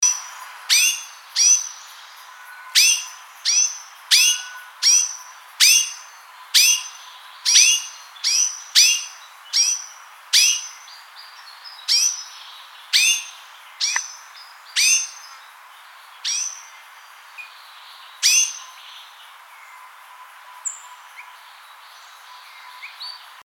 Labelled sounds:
Dark-backed Weaver (Ploceus bicolor)
- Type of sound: call
- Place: Ruo Gorge, Mt Mulanje, Southern Region, Malawi
- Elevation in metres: 1100
- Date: 2020-11-15 10:18